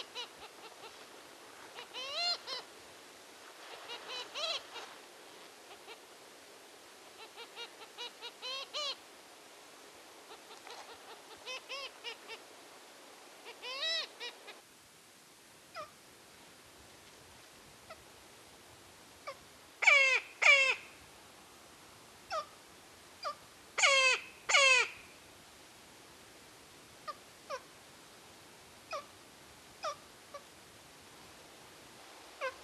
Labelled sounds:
Magellanic Woodpecker (Campephilus magellanicus)